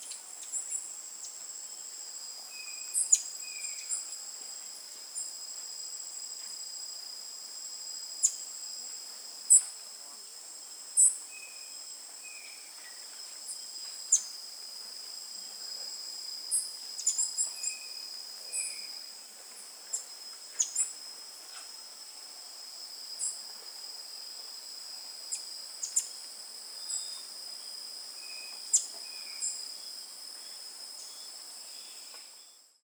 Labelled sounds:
Tawny-crested Tanager (Tachyphonus delatrii)
- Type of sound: call